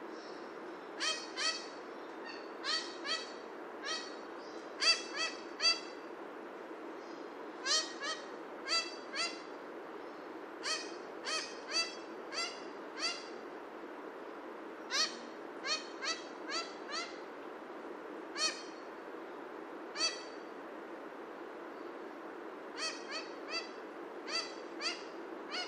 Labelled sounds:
Horned Parakeet (Eunymphicus cornutus)
- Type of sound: call